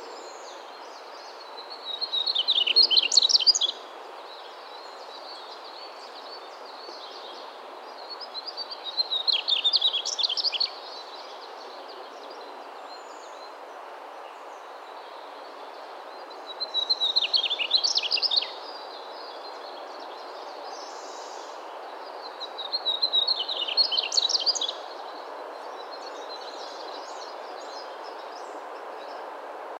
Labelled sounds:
Mugimaki Flycatcher (Ficedula mugimaki)
- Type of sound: song